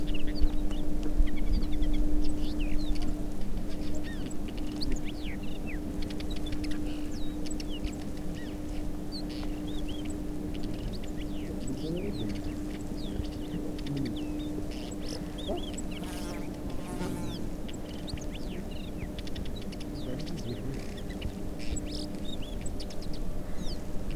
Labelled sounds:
Atlas Wheatear (Oenanthe seebohmi)
- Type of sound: song
- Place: Oukaimeden, Al Haouz, Marrakech-Safi, Morocco
- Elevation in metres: 2600
- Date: 2014-03-21 09:00